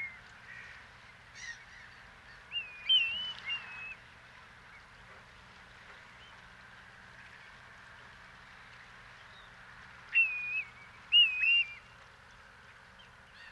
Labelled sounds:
Grey Plover (Pluvialis squatarola)
- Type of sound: call